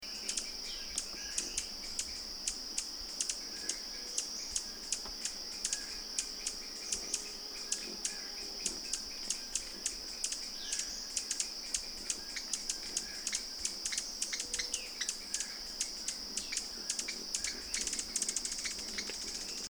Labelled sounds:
Fork-tailed Woodnymph (Thalurania furcata)
- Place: Saracá Taquera National Forest, State of Pará, Brazil
- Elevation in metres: 170
- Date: 2021-01-07 09:00